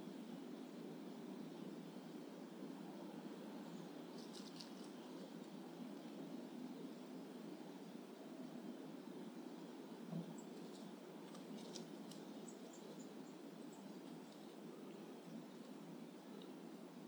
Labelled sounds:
Redwing (Turdus iliacus)
- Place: Bobingen / Schwettinger -in Bayern, Germany
- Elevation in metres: 516
- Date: 2018-11-19